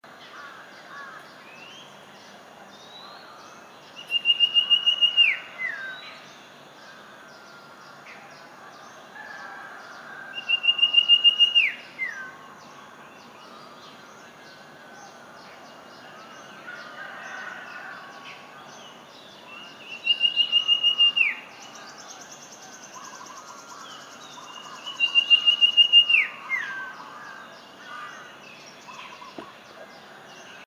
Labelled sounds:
Common Iora (Aegithina tiphia)
- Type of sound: call
- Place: Sa Khu, Amphoe Thalang, Chang Wat Phuket, Thailand
- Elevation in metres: 10
- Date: 2019-03-05 06:43